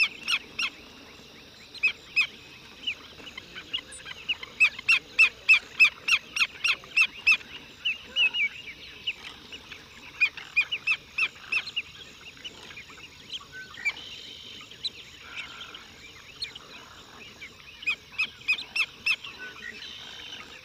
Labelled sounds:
Greater Yellowlegs (Tringa melanoleuca)